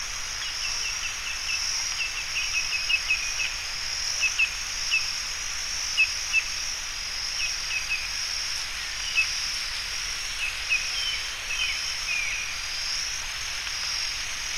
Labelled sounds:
Campo Flicker (Colaptes campestris)
- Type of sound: call
- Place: Intervales National Park, Sao Paulo, Brazil
- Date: 2004-08-05 12:30
- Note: ID certainty 100%. (Archiv. tape 331 side A track 47 seq. C)